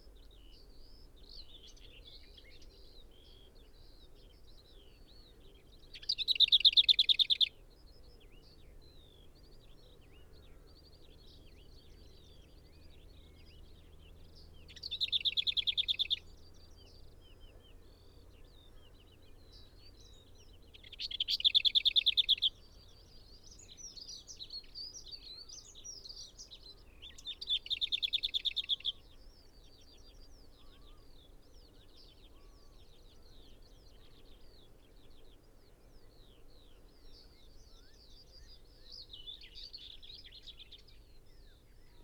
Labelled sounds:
Lesser Whitethroat (Curruca curruca)